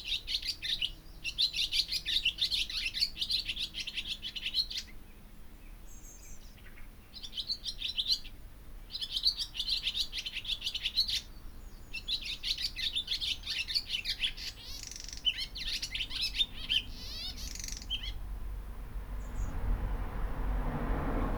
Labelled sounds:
Barn Swallow (Hirundo rustica)
- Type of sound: song